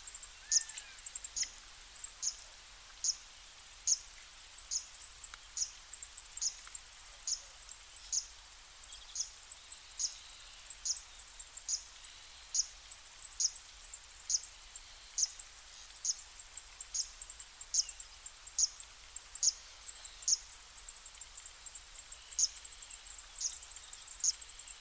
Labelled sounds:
Zitting Cisticola (Cisticola juncidis)
- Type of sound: flight call